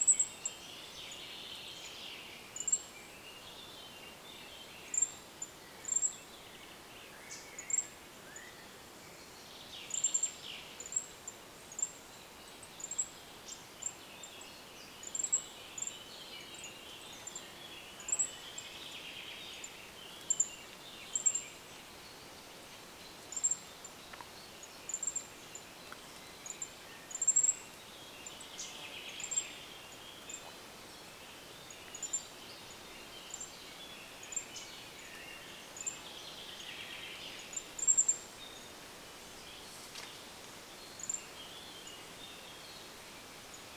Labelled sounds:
Common Firecrest (Regulus ignicapilla)